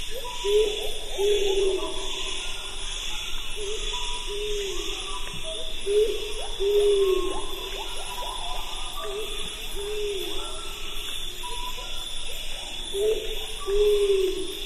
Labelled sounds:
Bornean Ground Cuckoo (Carpococcyx radiceus)
- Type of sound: song